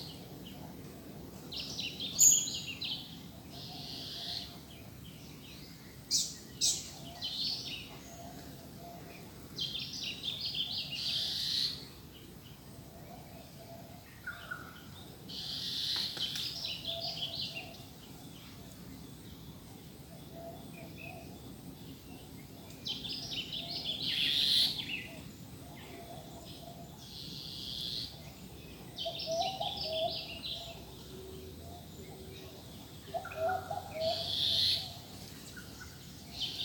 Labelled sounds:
Shining Flycatcher (Myiagra alecto)
- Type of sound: call